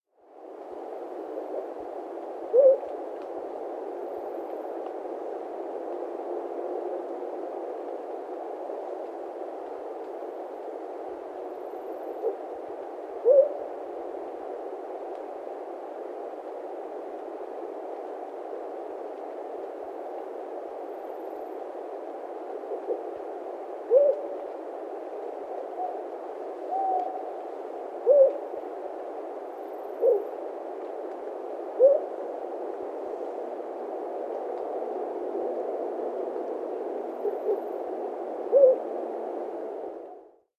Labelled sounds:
Rufous-banded Owl (Strix albitarsis)
- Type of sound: song
- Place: Abra Patricia road, San Martín, Peru
- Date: 2007-12-30 05:45
- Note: ID certainty 100%. (Archiv. tape 523 side A track 169 seq. A)